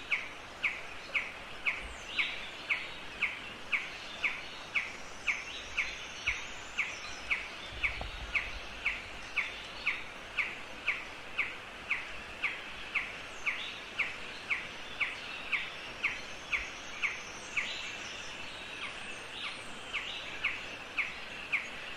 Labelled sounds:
Rufous-vented Tapaculo (Scytalopus femoralis)
- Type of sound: song